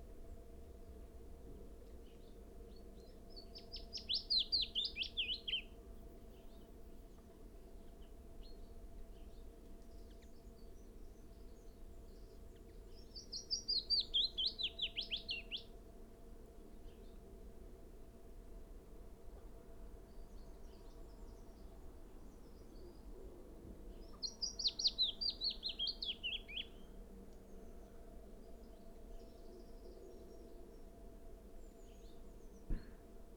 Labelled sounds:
Willow Warbler (Phylloscopus trochilus)
- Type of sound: song